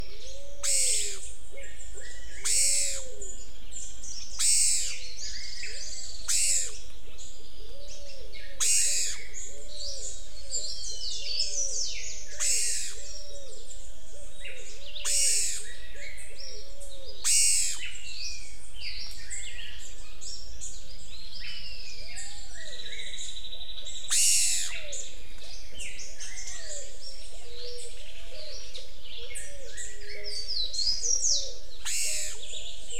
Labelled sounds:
Tufted Antshrike (Mackenziaena severa)
- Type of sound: alarm call
- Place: Angatuba, Angatuba, São Paulo, Brazil
- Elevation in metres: 600
- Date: 2021-10-21 05:30